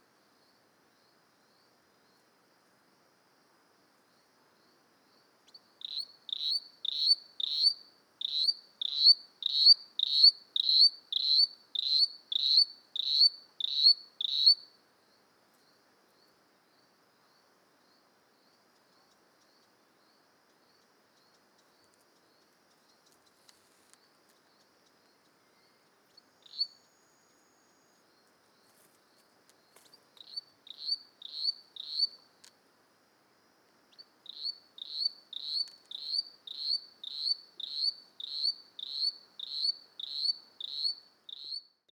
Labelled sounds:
Dalat Bush Warbler (Locustella idonea)
- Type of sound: song